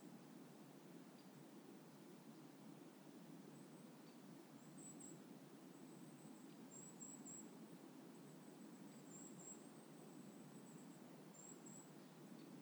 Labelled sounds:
Goldcrest (Regulus regulus)
- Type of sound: call